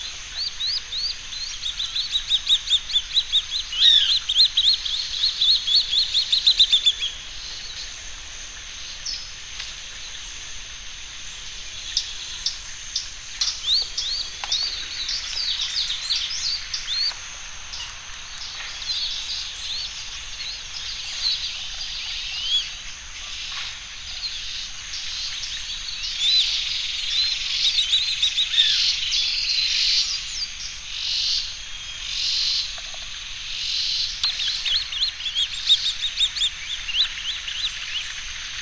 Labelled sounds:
Swallow-tailed Kite (Elanoides forficatus)
- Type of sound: call
- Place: Casa Maria, Carabobo, Venezuela
- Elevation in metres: 700
- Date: 2003-07-22 08:30
- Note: ID certainty 100%. (Archiv. tape 171 side A track 31 seq. B)